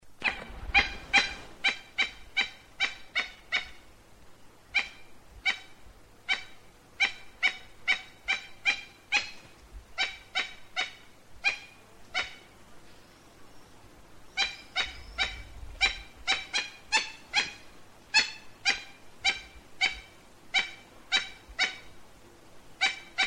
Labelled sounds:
Grey-breasted Mountain Toucan (Andigena hypoglauca)
- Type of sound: call
- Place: near Huiquilla (not far from Chachopoyas), Peru
- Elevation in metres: 2650
- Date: 2006-06-09 08:00